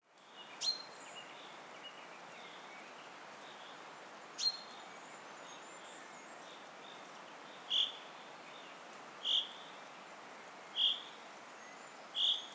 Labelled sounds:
Common Chaffinch (Fringilla coelebs)
- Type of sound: call, rain call
- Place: Sainte-Colombe-sur-Guette, Aude, Occitanie, France
- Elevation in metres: 1500
- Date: 2021-05-09 19:15
- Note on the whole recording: High-pass filtered (1250Hz, 6dB). d100 + em272 clippy stereo